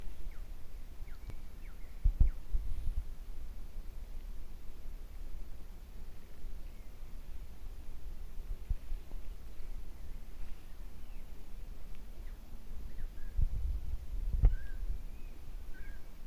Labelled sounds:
Eurasian Pygmy Owl (Glaucidium passerinum)
- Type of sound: call
- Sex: female
- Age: adult
- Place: Lower Saxony, Germany
- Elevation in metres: 60
- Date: 2021-02-23 17:48
- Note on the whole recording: Recorded in coniferous forest, pygmy owl starts whispering calls during dusk. She probably expects to meet her mate after hearing my imitation of male song and finds herself meeting a birder (me). Therefore I immediately stopped any imitation. Later male pygmy owl sings for 30 minutes. See recording XC624122